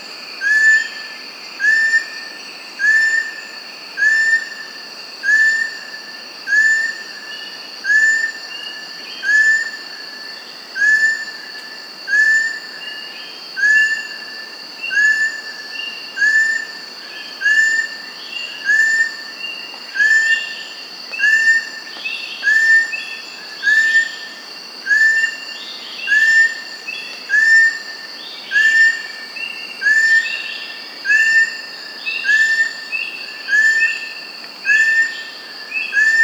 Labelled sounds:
Rufous-collared Kingfisher (Actenoides concretus)
- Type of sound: song